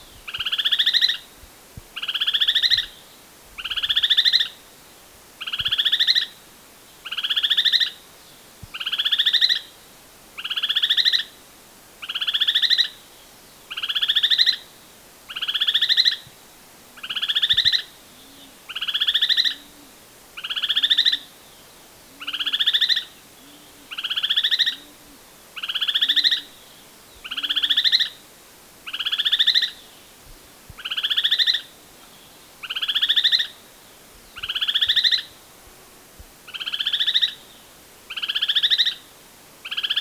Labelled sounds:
Perija Tapaculo (Scytalopus perijanus)
- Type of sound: song